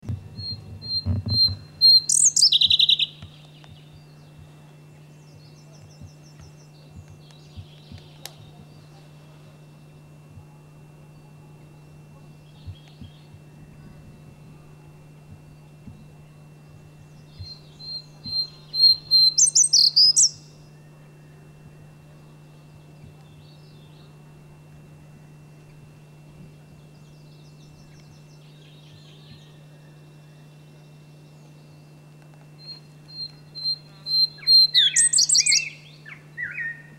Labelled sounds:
Indian Blue Robin (Larvivora brunnea)
- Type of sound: song
- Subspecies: brunnea
- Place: Sindhupalchok (near Ghyangphedi), Bagmati, Central Region, Nepal
- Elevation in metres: 3300
- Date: 2004-05-13 10:00
- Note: Singing from an exposed branch of a tree